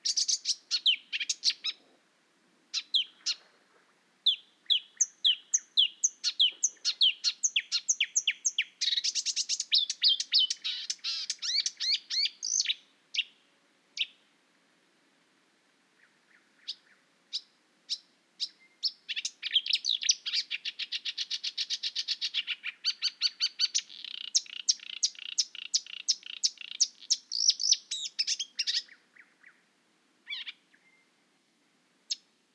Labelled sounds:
Marsh Warbler (Acrocephalus palustris)
- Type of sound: song